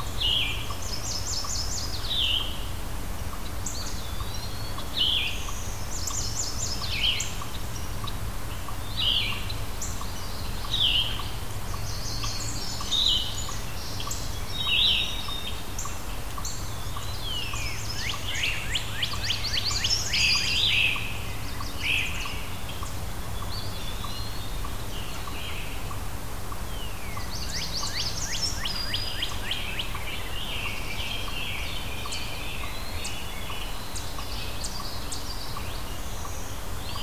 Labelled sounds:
Yellow-throated Vireo (Vireo flavifrons)
- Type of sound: song